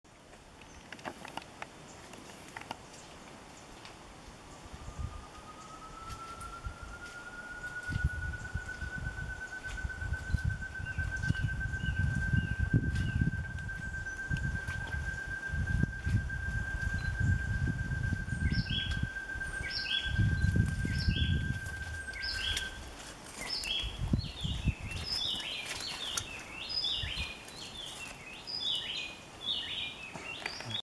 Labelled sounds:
Schwartz's Antthrush (Chamaeza turdina)
- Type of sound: song
- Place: DMI Cuchilla del san juan, Apia risaralda, Colombia
- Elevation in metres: 1900
- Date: 2013-03-13 11:00